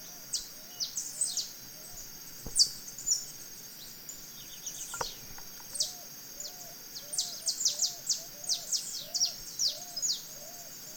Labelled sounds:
Saffron Finch (Sicalis flaveola)
- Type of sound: song